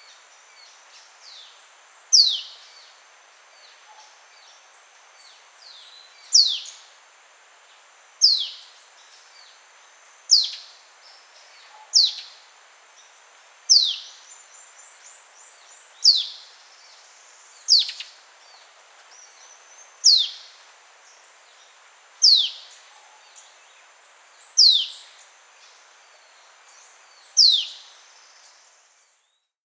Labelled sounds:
Fulvous Shrike-Tanager (Lanio fulvus)
- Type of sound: call